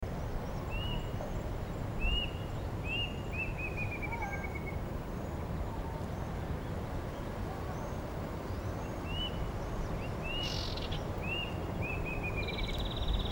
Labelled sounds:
Plaintive Cuckoo (Cacomantis merulinus)
- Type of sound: song
- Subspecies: lanceolatus
- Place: Nusa Dua Nikko, Badung, Bali, Indonesia
- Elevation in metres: 40
- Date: 2015-10-04 17:30